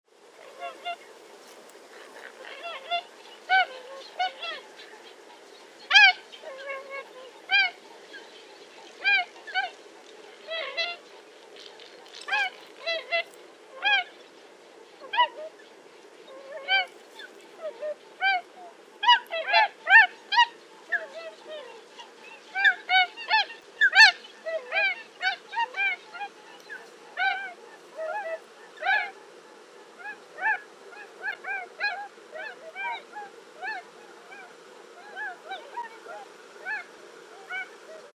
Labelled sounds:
Tundra Swan (Cygnus columbianus)
- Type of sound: flight call
- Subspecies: bewickii
- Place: Gmina Bielawy (near Bielawy), łowicki, województwo łódzkie, Poland
- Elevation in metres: 100
- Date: 2015-03-15 17:00
- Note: Part of 68 bird flock